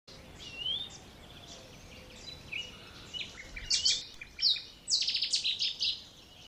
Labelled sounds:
Cetti's Warbler (Cettia cetti)
- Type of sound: song
- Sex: male
- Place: corredor verde del guadiamar, sevilla, andalucía, Spain
- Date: 2015-05-29
- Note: Este lugar es fruto de la restauración paisagística de una zona que quedó inútil para el cultivo, pastoreo y vivienda debido a que la presa de la mina de Aznalcóllar donde se almacenaban todos los desechos se partió liberando un torrente de lodos tóxicos por el cauce del río Guadiamar. Actualmente sus orillas están cubiertas de árboles y matorral de ribera